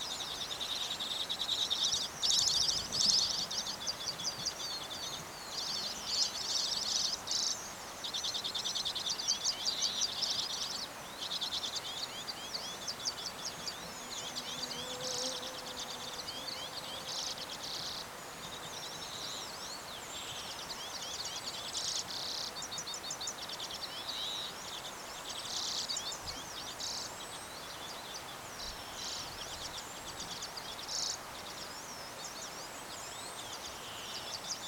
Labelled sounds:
Common Redpoll (Acanthis flammea)